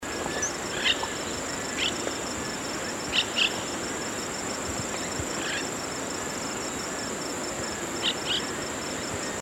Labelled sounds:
Spot-winged Parrotlet (Touit stictopterus)
- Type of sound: flight call
- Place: Napo: km 11.6 Narupa-Loreto road, Ecuador
- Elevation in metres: 1350
- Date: 2005-03-28 09:45
- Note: Single bird. Humid primary forest